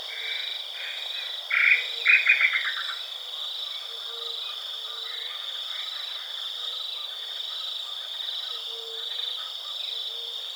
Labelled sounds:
Tataupa Tinamou (Crypturellus tataupa)
- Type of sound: song
- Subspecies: inops
- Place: Zumba, Chinchipe, Zamora-Chinchipe, Ecuador
- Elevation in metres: 1200
- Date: 2023-02-10 07:30